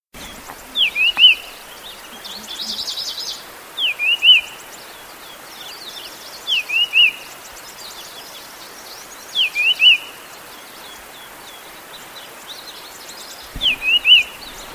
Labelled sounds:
Elliot's Laughingthrush (Trochalopteron elliotii)
- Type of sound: song
- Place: Wolong, Sichuan, China
- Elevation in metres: 2000
- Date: 2011-04-25 06:30